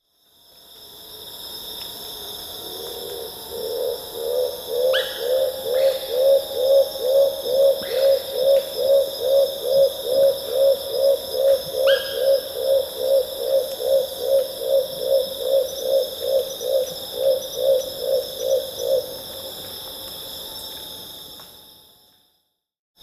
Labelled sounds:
Australian Boobook (Ninox boobook)
- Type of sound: call
- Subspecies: boobook
- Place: Dharug National Park (near Gunderman), New South Wales, Australia
- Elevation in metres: 220
- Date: 2015-03-19 19:00
- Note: Fast call